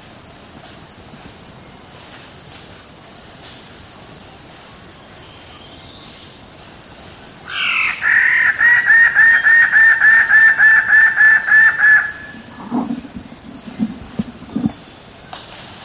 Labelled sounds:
Standardwing (Semioptera wallacii)
- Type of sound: song